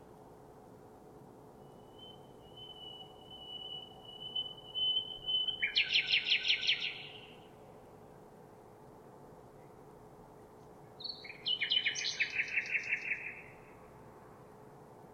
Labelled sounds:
Common Nightingale (Luscinia megarhynchos)
- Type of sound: song